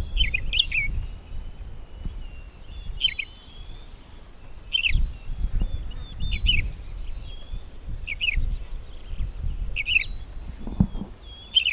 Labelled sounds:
Eastern Clapper Lark (Mirafra fasciolata)
- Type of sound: call